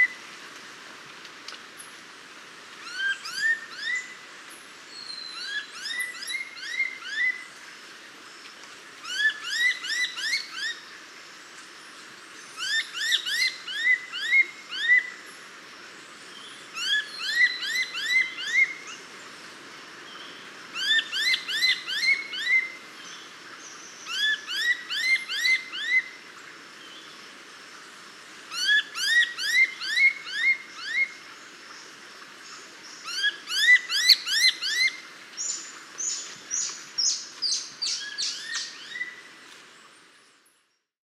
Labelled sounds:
Pale-vented Thrush (Turdus obsoletus)
- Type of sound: call